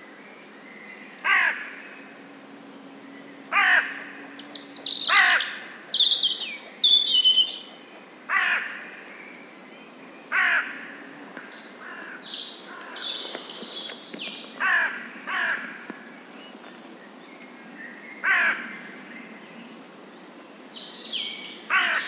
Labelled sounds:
Carrion Crow (Corvus corone)
- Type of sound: alarm call